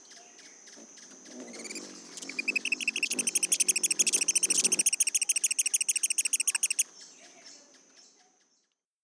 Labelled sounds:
Purple-bibbed Whitetip (Urosticte benjamini)
- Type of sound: call
- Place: Septimo Paraiso, Mindo, Pichincha, Ecuador
- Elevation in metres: 1400
- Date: 2017-09-22 10:30
- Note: call at a feeder